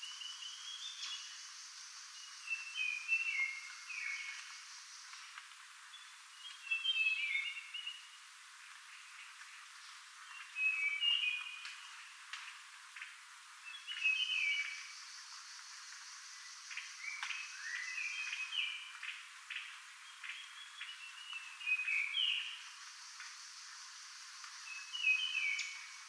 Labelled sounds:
Olive-flanked Ground Robin (Cossypha anomala)
- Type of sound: song